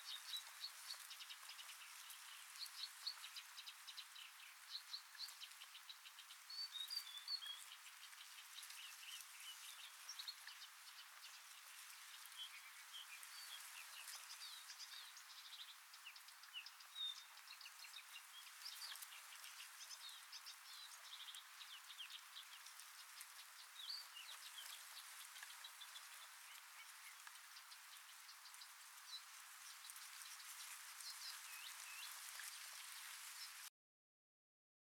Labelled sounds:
Blyth's Reed Warbler (Acrocephalus dumetorum)
- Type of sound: song